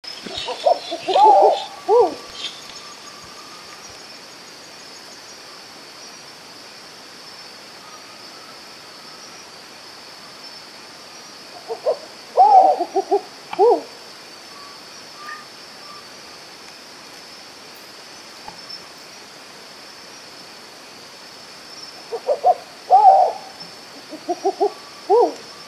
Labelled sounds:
Black-banded Owl (Strix huhula)
- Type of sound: song
- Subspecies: huhula
- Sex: female, male
- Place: Britânia, Goiás, Brazil
- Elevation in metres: 280
- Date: 2018-08-25 4:00